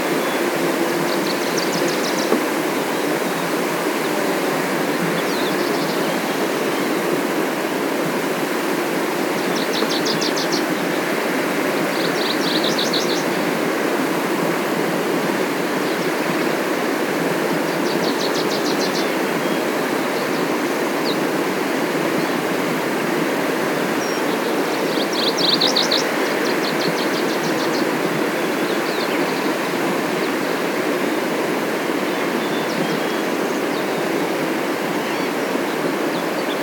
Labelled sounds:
Wilson's Warbler (Cardellina pusilla)
- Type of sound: song
- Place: Angeles Crest Highway mile 67.8, San Gabriel Mountains, Los Angeles County, California, United States
- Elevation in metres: 2300
- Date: 2019-06-16 11:23
- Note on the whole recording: Recorded along a montane brook with dense willows. Uploaded primarily for documentation because this is a very local summering bird in this mountain range. Equipment: Sony PCM-M10, Sennheiser ME62, and a Telinga 22 inch parabola. Edits: trimmed and normalized to -3 dB